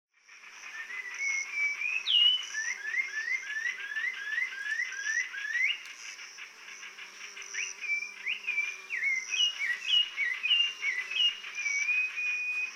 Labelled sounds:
Grey-winged Robin-Chat (Cossypha polioptera)
- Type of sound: song
- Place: Nyachisala Forest, Kakoma, Mwinilunga, Northwestern Province, Zambia
- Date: 2019-09-17 17:30